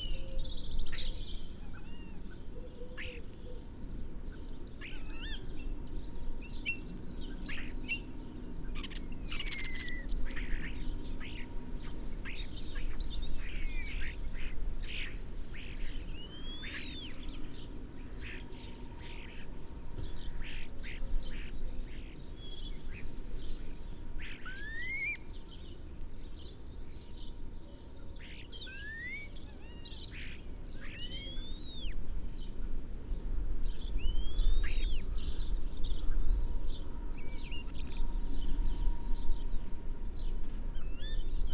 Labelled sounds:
Common Starling (Sturnus vulgaris)